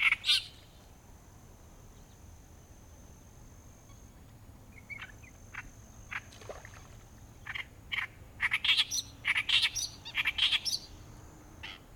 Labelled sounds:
Clamorous Reed Warbler (Acrocephalus stentoreus)
- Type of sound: song